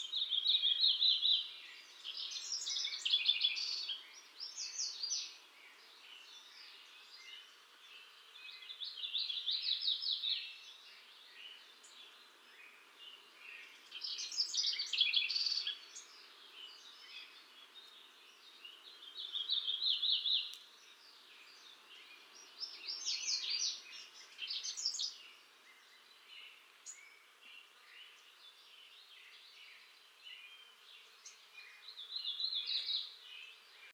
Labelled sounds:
Painted Whitestart (Myioborus pictus)
- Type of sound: song